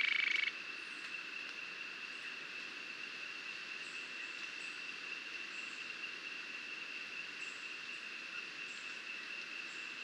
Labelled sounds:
Yellow-billed Jacamar (Galbula albirostris)